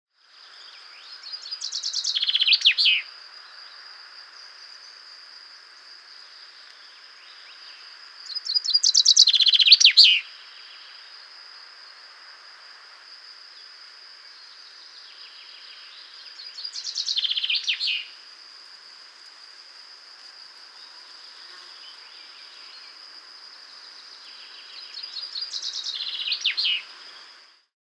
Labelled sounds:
Common Chaffinch (Fringilla coelebs)
- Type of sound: song
- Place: Santa Maria do Castelo (near Alcácer do Sal), Alcácer do Sal, Setúbal, Portugal
- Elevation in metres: 10
- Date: 2018-05-03 10:30